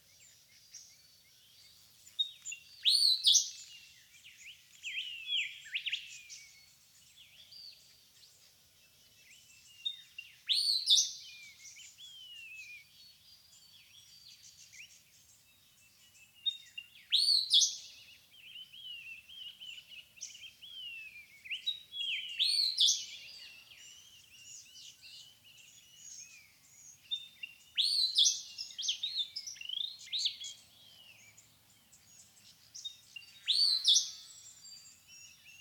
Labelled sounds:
Eastern Bristlebird (Dasyornis brachypterus)